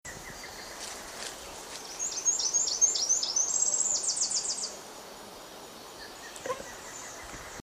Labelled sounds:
Tropical Parula (Setophaga pitiayumi)
- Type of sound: song
- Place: Aracruz, Espirito Santo, Brazil
- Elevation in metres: 60
- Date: 2013-02-01 14:00